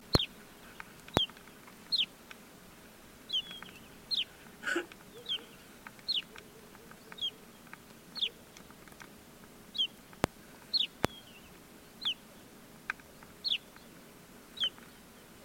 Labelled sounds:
Saxaul Sparrow (Passer ammodendri)
- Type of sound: nocturnal flight call, song
- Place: Sevrei, Ömnögovi, Mongolia
- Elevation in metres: 1300
- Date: 2017-05-24 09:00